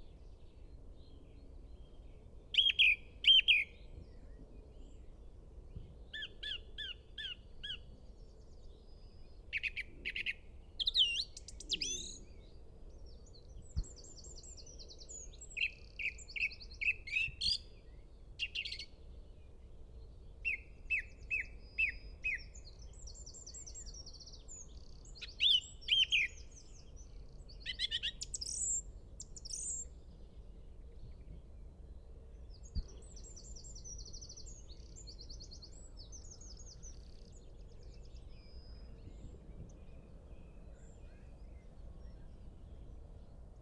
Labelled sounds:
Song Thrush (Turdus philomelos)
- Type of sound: song